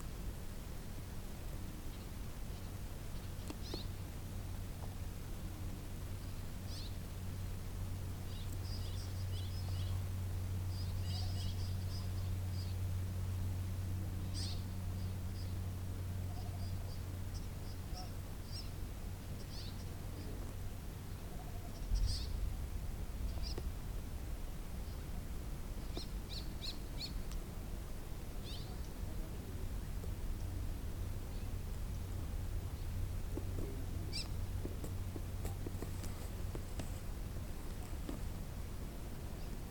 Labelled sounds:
White-breasted Woodswallow (Artamus leucorynchus)
- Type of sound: flight call